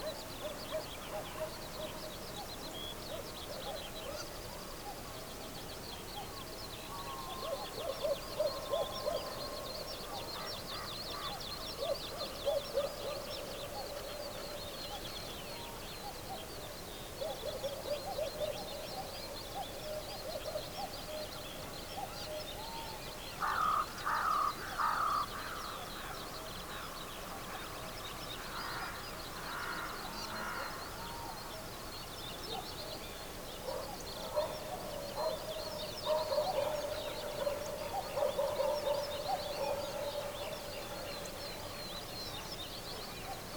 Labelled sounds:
Eurasian Skylark (Alauda arvensis)
- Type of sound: song